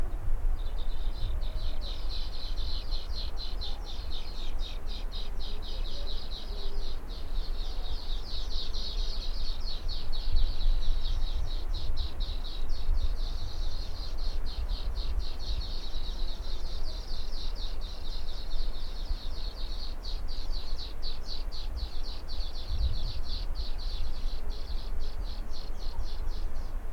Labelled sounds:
Brown-capped Rosy Finch (Leucosticte australis)
- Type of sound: begging call
- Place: Rocky Mountain National Park, Larimer Co., Colorado, United States
- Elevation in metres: 3750
- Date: 2007-07-21 11:00
- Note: Begging calls of young during nest visit by parent